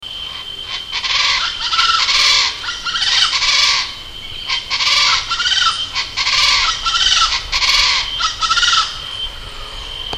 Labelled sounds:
White-bellied Chachalaca (Ortalis leucogastra)
- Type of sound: call
- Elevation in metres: 1050
- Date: 2012-03-31 07:00
- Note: Several groups calling. One pair seen and recorded